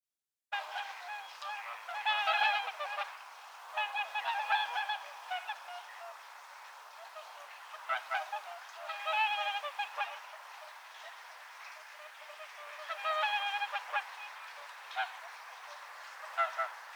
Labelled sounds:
Whooper Swan (Cygnus cygnus)
- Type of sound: call, duet
- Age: adult
- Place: Stauwurzel Apfeldorf, Landsberg am Lech, Oberbayern, Bayern, Germany
- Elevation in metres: 650
- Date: 2020-01-11 12:42
- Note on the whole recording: a group of 36 adult (and 5 juv). Whooper Swans, calling together. Weather sunny after frosty night